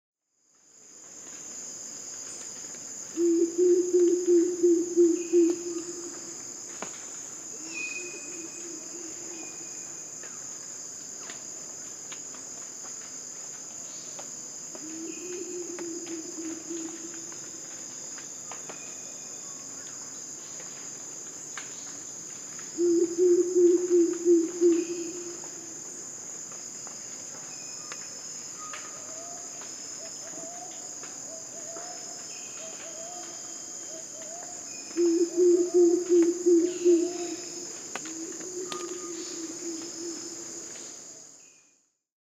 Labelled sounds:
Spectacled Imperial Pigeon (Ducula perspicillata)
- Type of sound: song
- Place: Weda, Central Halmahera, North Maluku, Indonesia
- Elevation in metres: 80
- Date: 2019-09-01 08:30